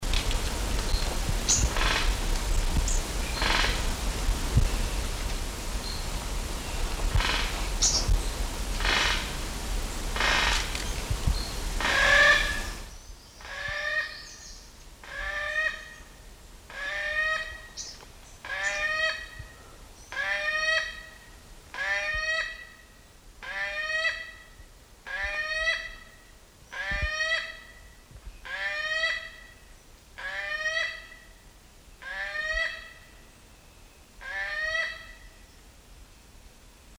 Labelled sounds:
Black-billed Mountain Toucan (Andigena nigrirostris)
- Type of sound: call, song
- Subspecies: spilorhynchus
- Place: Hacienda Las Cruces, area La Ceja-Toche, Mpio Ibague, Tolima, Colombia
- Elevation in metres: 2500
- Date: 1998-06-18 07:30